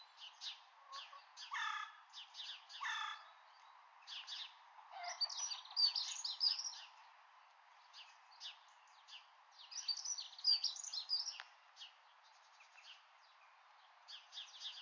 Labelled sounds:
Carrion Crow (Corvus corone)
- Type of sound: call
- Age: adult
- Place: COMINES-WARNETON, Comines, Jardin, HAINAUT, WALLONIE., Belgium
- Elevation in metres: 20
- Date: 2023-03-29 09:30
- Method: in the hand
- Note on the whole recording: AUDACITY : Ôté artefacts, Filtre passe haut 750 hZ à 48 dB. Une corneille est perchée au sommet d'un boulot voisin. C'est rare que j'observe cette espèce posée ou agissant dans le coin. C'est plus souvent un simple survol. Elle a de petits mouvements d'ailes et de la queue (écartée, fermée, écartée, refermée...). À un moment donné, elle pousse un drôle de cri. Je lance un enregistrement. Après une nouvelle série de mouvements et cris (elle penche le corps vers l'avant lorsqu'elle émet ce cri), une seconde corneille vient se poser près d'elle. La seconde, lance le cri habituel des corneilles (en penchant aussi le corps vers l'avant). Quelque secondes après, elles s'envolent et 2 autres corneilles viennent se poser au sommet du même arbre. Ces dernières poussent ensuite le cri habituel des corneilles, avant de s'envoler aussi dans la direction opposée aux 2 premières. Il me semble avoir assisté à un comportement territorial